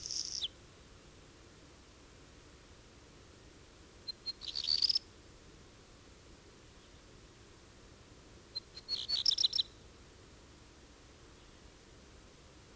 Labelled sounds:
Black Redstart (Phoenicurus ochruros)
- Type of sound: song